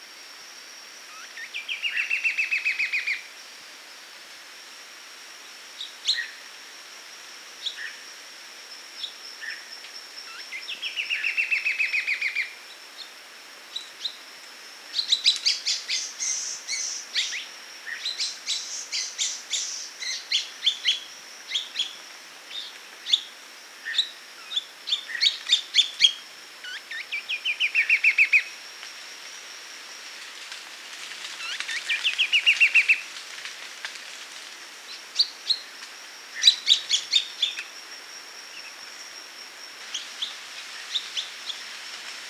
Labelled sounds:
White-flanked Antwren (Myrmotherula axillaris)
- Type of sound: begging call, call
- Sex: female
- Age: adult, juvenile
- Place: Rio Guaporé, Reserva Extrativista de Curralinho, Costa Marques, Rondônia, Brazil
- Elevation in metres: 145
- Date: 2001-11-29 7:10
- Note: DCB 376-4, begging call by fledgling